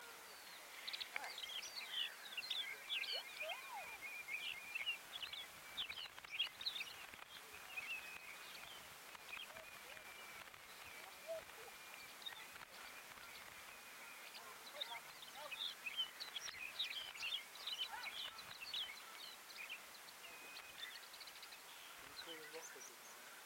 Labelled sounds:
Lapland Longspur (Calcarius lapponicus)
- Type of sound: song
- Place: North Norfolk District (near Blakeney), Norfolk, England, United Kingdom
- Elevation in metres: 0
- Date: 2016-03-25 17:30
- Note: Some filtering of recording, bird singing from the ground